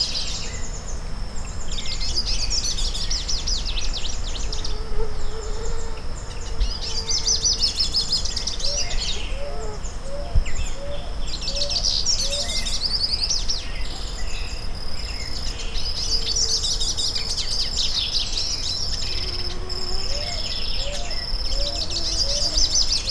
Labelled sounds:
Hooded Siskin (Spinus magellanicus)
- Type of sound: call, song
- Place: Victoria, Entre Ríos, Argentina
- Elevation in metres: 10
- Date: 2023-12-02 10:59